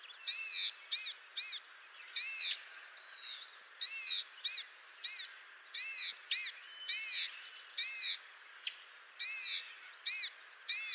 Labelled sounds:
Blue-grey Gnatcatcher (Polioptila caerulea)